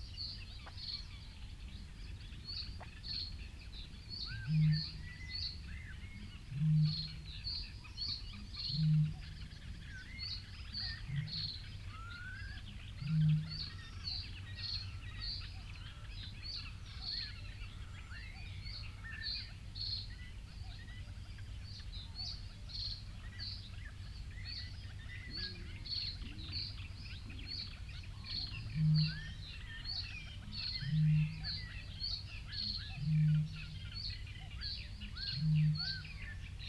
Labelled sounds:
Eurasian Bittern (Botaurus stellaris)
- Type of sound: song